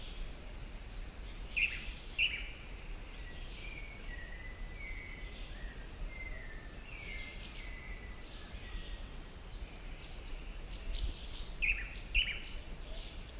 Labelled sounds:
Blue Manakin (Chiroxiphia caudata)
- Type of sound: song
- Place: Ilhabela, São Paulo, Brazil
- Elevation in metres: 190
- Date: 2013-11-21 07:30